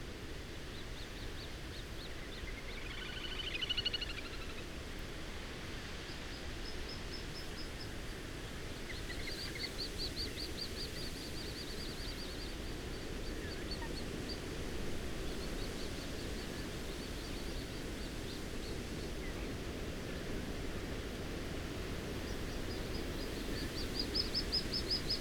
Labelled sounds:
Little Grebe (Tachybaptus ruficollis)